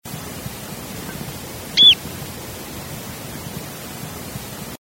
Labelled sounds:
Slender-billed Miner (Geositta tenuirostris)
- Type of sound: flight call
- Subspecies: tenuirostris
- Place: Catamarca: La Silleta, Argentina
- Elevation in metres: 2360
- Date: 2022-11-26 11:55
- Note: In open grassland with patches of bare soil. 320 m NE La Silleta along the road at the highest elevation. Flight call from one of a flushed pair